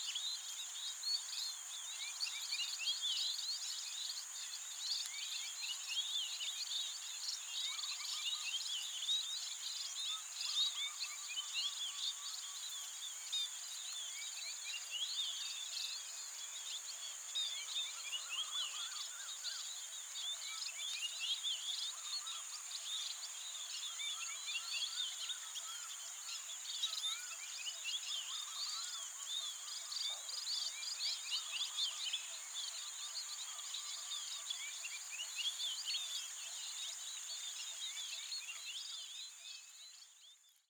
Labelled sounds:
White-rumped Munia (Lonchura striata)
- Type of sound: call